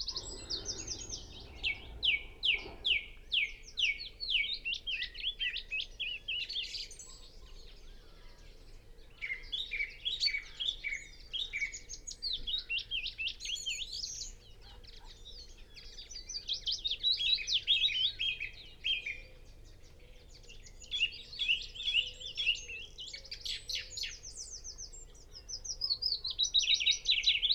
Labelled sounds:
Song Thrush (Turdus philomelos)
- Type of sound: song